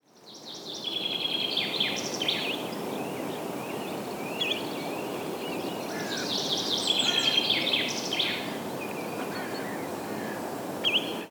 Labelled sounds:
Spotted Redshank (Tringa erythropus)
- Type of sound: flight call, song
- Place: Östersundom, Helsinki, Uusimaa, Finland
- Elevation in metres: 0
- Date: 2022-05-06 11:20